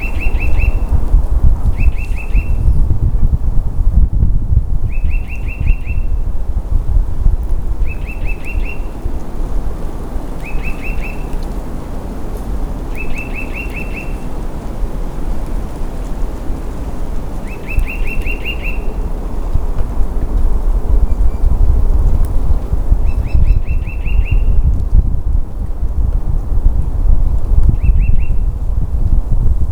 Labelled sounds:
Eurasian Nuthatch (Sitta europaea)
- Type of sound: song